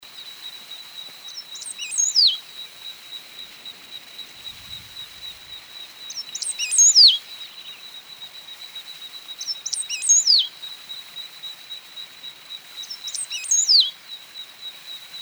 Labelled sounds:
Pampa Finch (Embernagra platensis)
- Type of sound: song
- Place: Serra da Canastra, Minas Gerais, Brazil
- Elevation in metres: 1500
- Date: 1998-10-22 07:00
- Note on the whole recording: Upper park - on low bush in savanna (cerrado campo sujo)